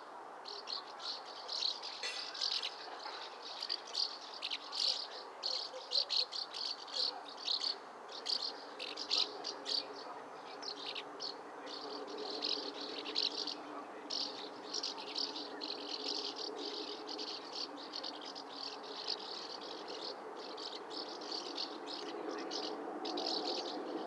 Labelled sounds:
Common House Martin (Delichon urbicum)
- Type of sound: flight call